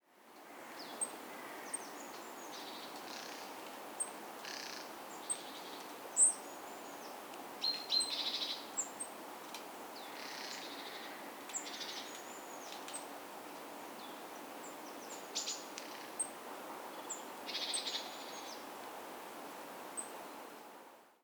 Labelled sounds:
Goldcrest (Regulus regulus)
- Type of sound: call
- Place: Gemeinde Schlins (near Schlins), Feldkirch, Vorarlberg, Austria
- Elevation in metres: 550
- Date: 2021-12-19 09:30
- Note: Goldcrest foraging on twigs under the canopy of a dense and young spruce stand, distance ~5m weather: high fog, frosty ZOOM H4n pro + Rode NTG1 (+windshield) high pass filter 1000Hz 6db